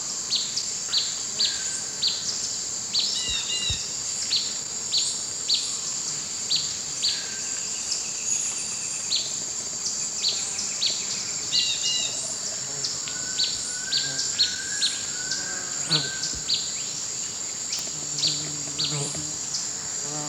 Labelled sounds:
Blackish Pewee (Contopus nigrescens)
- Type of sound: call